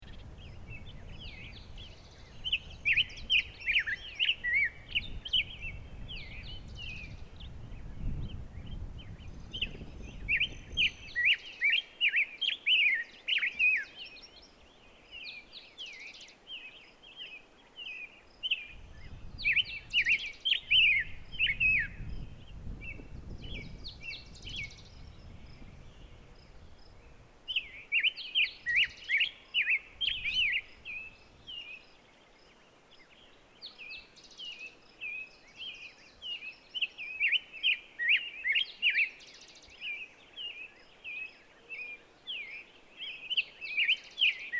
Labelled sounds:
Black-headed Grosbeak (Pheucticus melanocephalus)
- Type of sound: song
- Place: Cienega Canyon, Sandia Mountains, New Mexico, United States
- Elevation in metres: 2300
- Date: 2017-05-28 10:08
- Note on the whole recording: Bird was near the top of a Box Elder tree